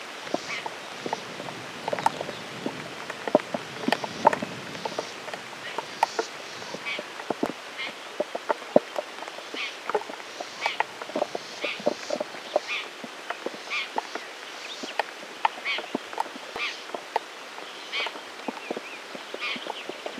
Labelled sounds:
Red-backed Shrike (Lanius collurio)
- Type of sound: call
- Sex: female, male
- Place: Kuligow, Mazowieckie region, Poland
- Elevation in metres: 90
- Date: 2012-05-12 12:31
- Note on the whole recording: calls of a male (the shorter clear ones), and presumed calls of a female (in the background, especially in the second half of the recording, the longer screechy sounds). The male call apparently also has the function of a simple substitute song, while the proper song is rarely given. Recording disturbed by rain dropping